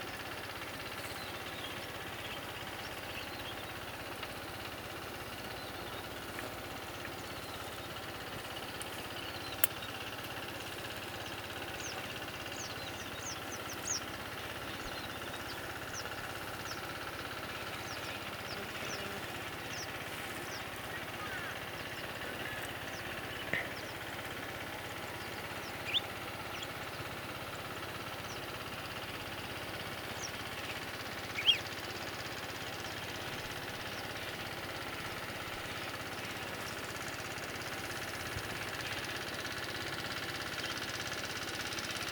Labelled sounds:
Pacific Golden Plover (Pluvialis fulva)
- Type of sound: call